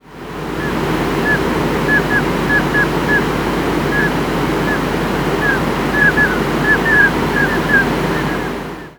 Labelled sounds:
Common Scoter (Melanitta nigra)
- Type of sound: nocturnal flight call
- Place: Nävekvarn, Nyköping Municipality, Södermanlands län, Sweden
- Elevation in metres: 40
- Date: 2022-04-18 01:28